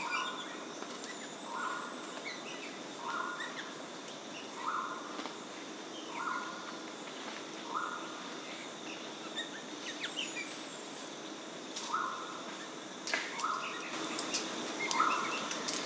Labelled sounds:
White-cheeked Laughingthrush (Pterorhinus vassali)
- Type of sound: call